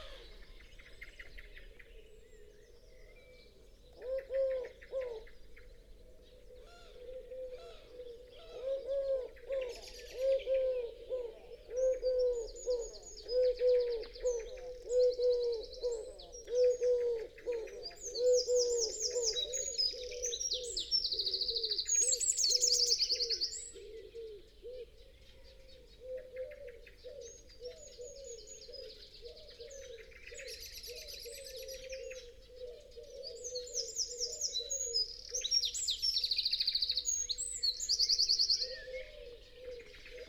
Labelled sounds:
Eurasian Collared Dove (Streptopelia decaocto)
- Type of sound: song